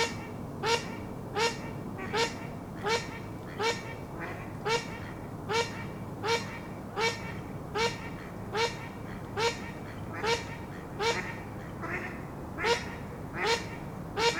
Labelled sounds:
Mallard (Anas platyrhynchos)
- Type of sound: autumn call